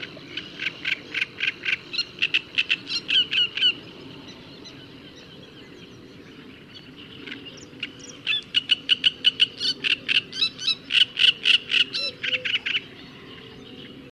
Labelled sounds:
Great Reed Warbler (Acrocephalus arundinaceus)
- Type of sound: song